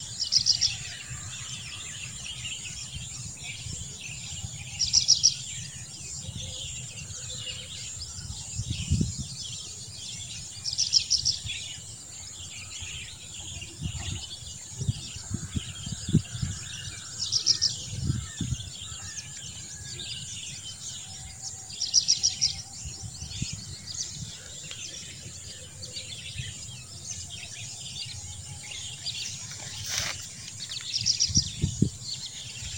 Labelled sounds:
Paddyfield Pipit (Anthus rufulus)
- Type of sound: call, song, courtship call/song
- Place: Mambakkam, Kanchipuram, Tamil Nadu, India
- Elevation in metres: 20
- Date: 2021-03-28 07:30